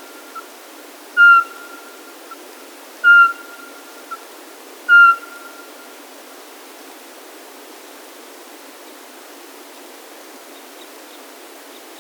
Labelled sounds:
Eurasian Pygmy Owl (Glaucidium passerinum)
- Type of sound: song